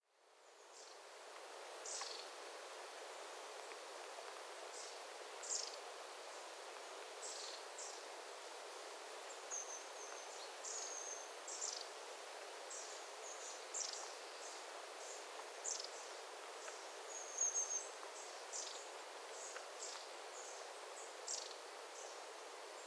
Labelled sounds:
Long-tailed Tit (Aegithalos caudatus)
- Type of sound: call
- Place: Naturpark Stromberg-Heuchelberg, Baden-Württemberg, Germany
- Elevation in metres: 300
- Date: 2016-07-31 15:30